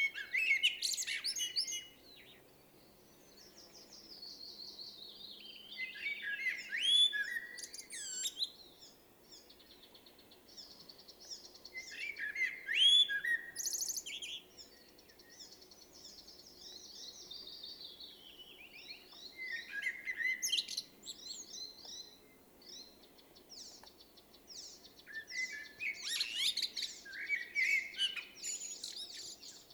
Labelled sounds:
Common Blackbird (Turdus merula)
- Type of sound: song